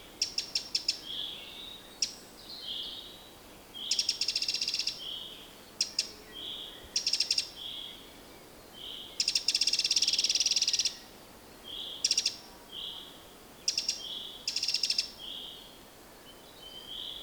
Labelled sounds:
Eurasian Wren (Troglodytes troglodytes)
- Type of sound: alarm call